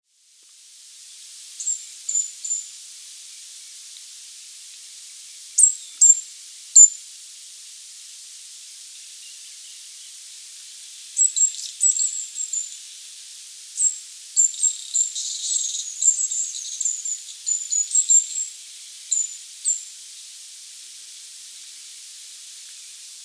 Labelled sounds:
Green-backed Firecrown (Sephanoides sephaniodes)
- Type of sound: song
- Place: PN Lago Puelo, Chubut, Argentina
- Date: 1994-08-24